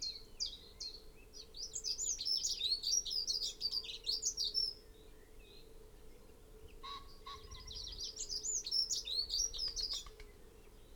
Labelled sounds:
Dunnock (Prunella modularis)
- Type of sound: song
- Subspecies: modularis
- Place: Ryedale District (near West Lutton), North Yorkshire, England, United Kingdom
- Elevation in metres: 100
- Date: 2019-04-14 05:26